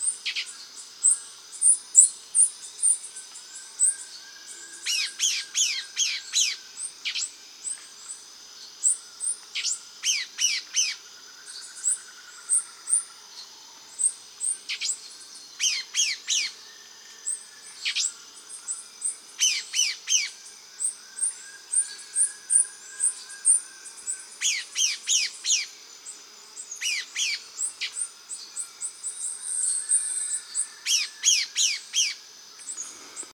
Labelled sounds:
Fulvous-crested Tanager (Tachyphonus surinamus)
- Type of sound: call